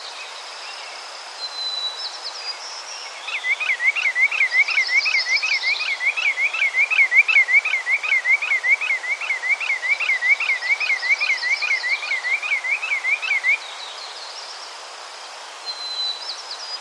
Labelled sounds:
Greater Yellowlegs (Tringa melanoleuca)
- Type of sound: song